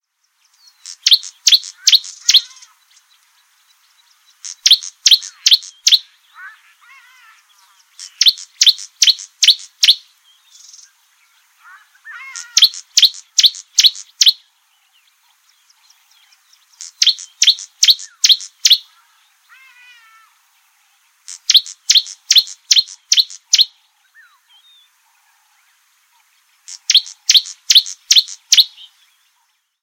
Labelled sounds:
Green-backed Camaroptera (Camaroptera brachyura)
- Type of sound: song
- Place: Hunters Lodge, Alexandria, Eastern Cape, South Africa
- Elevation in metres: 60
- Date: 2016-11-09 08:23